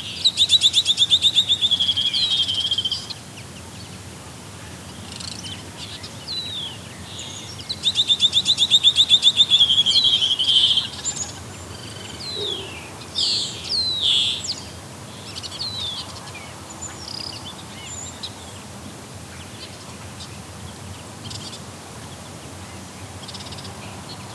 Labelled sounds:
Spotless Starling (Sturnus unicolor)